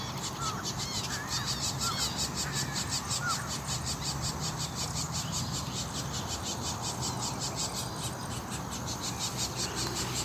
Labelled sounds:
Masked Finch (Poephila personata)
- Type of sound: begging call
- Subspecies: personata
- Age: juvenile
- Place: Berrimah, City of Darwin, Northern Territory, Australia
- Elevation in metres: 40
- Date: 2022-09-07 17:50
- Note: fully-fledged immature begging from adults, eventually resulting in some feeding